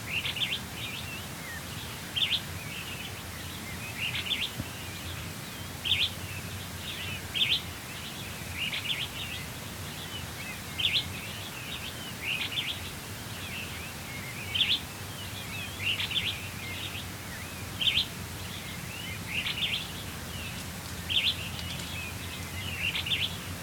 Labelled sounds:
White-crested Elaenia (Elaenia albiceps)
- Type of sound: dawn song